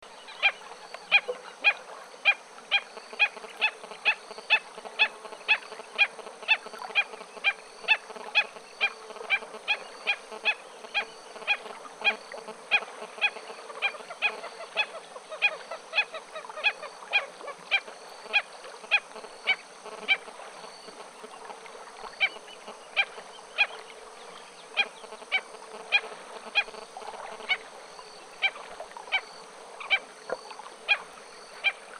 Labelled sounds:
White-backed Stilt (Himantopus melanurus)
- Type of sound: call
- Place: Botucatu, São Paulo, Brazil
- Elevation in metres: 850
- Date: 2016-12-16 06:00
- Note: FCF01858 - Fonoteca Casa da Floresta